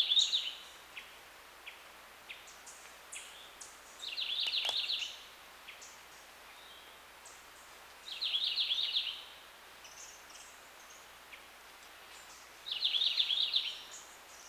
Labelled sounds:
Rufous-naped Greenlet (Pachysylvia semibrunnea)
- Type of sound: song